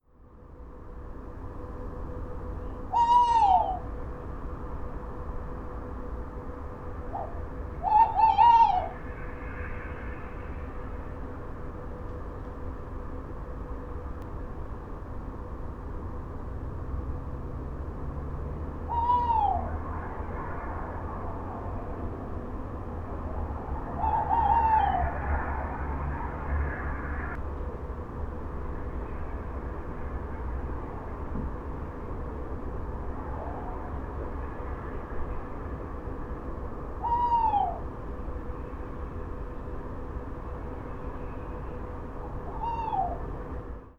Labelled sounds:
Tawny Owl (Strix aluco)
- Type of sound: song
- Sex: male
- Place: Norwich, Norfolk, England, United Kingdom
- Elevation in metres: 10
- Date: 2020-11-05 22:00